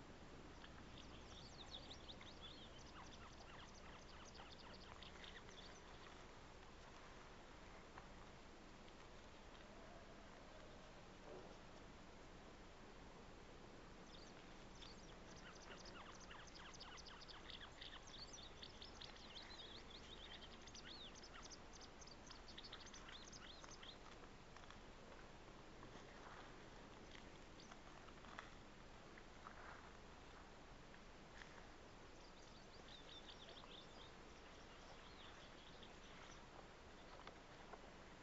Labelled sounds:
White Wagtail (Motacilla alba)
- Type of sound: song